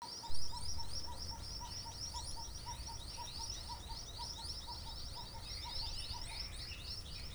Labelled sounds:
Asian Barred Owlet (Glaucidium cuculoides)
- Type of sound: call
- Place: Xia Men Shi, Fujian, China
- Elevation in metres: 140
- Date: 2023-04-27 11:44